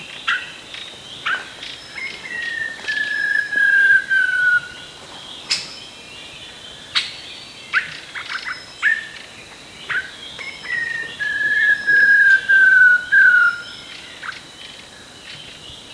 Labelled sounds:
Red-tailed Bristlebill (Bleda syndactylus)
- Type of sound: song
- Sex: male
- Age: adult
- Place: Kakamega Forest Reserve, Kenya
- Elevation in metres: 1600
- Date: 2023-06-05 07:00